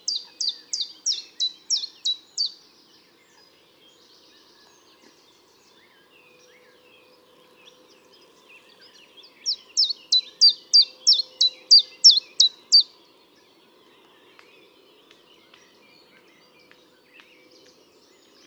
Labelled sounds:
Common Chiffchaff (Phylloscopus collybita)
- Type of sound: song